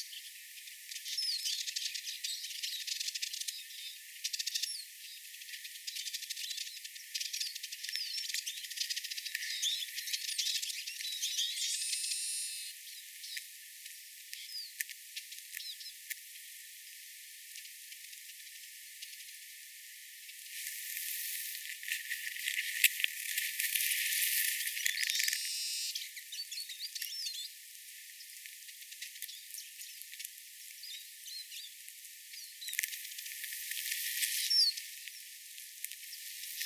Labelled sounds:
Eurasian Siskin (Spinus spinus)